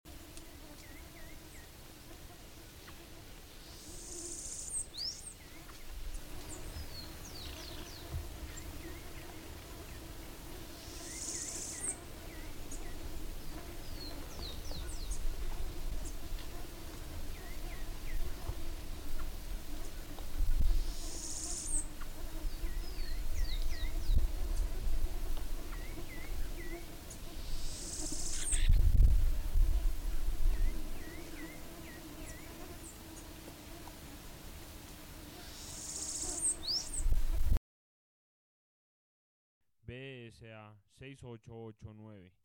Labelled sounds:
Bananaquit (Coereba flaveola)
- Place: PNN Chiribiquete, sararamano, Colombia
- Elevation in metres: 350
- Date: 2000-01-04